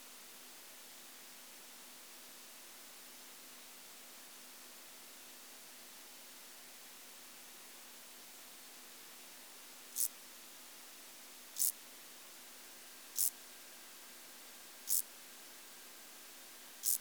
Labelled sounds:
Field Grasshopper (Chorthippus brunneus)
- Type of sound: calling song